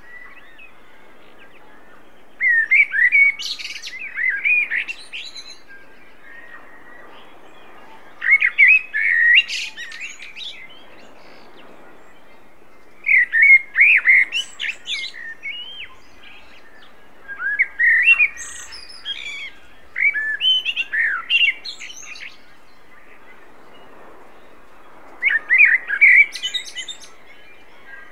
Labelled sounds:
Common Blackbird (Turdus merula)
- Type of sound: song